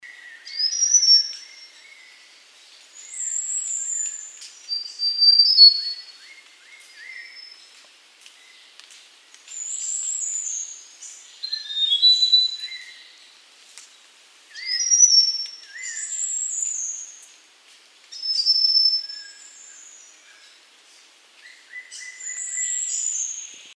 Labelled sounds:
Mountain Tailorbird (Phyllergates cucullatus)
- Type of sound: song
- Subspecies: cinereicollis
- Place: Mount Kinabalu, Sabah, Borneo, Malaysia
- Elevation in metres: 3600
- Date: 2008-07-03